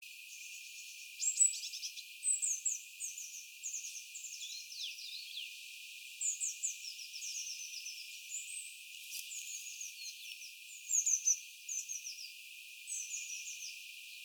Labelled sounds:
Eurasian Blue Tit (Cyanistes caeruleus)
- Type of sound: call
- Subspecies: orientalis
- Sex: female
- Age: juvenile
- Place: Cheboksary, gorod Cheboksary, Республика Чувашская - Чувашия, Russian Federation
- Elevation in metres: 190
- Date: 2014-07-03 09:30